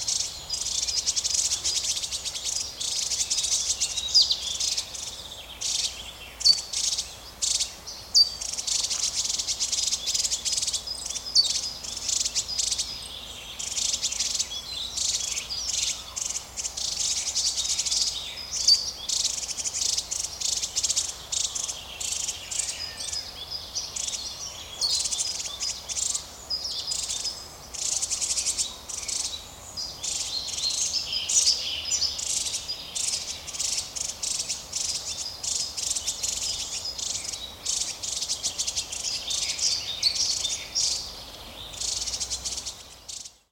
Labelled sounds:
Coal Tit (Periparus ater)
- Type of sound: call